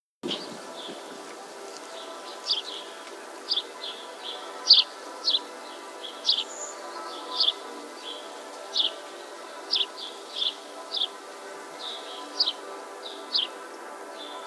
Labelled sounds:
House Sparrow (Passer domesticus)